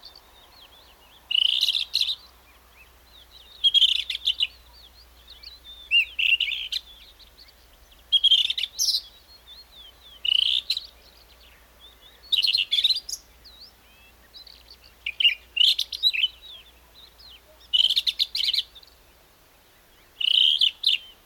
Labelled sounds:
Rufous-tailed Scrub Robin (Cercotrichas galactotes)
- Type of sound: song